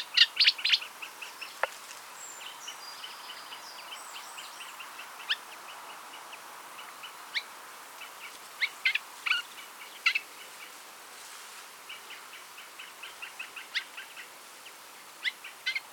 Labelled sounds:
Eurasian Reed Warbler (Acrocephalus scirpaceus)
- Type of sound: song